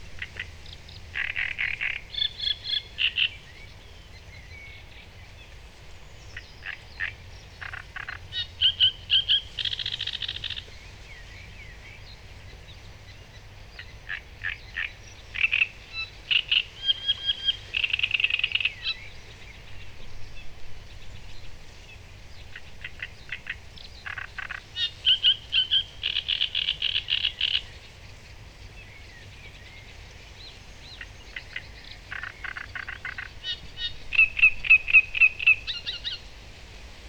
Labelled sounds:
Great Reed Warbler (Acrocephalus arundinaceus)
- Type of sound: song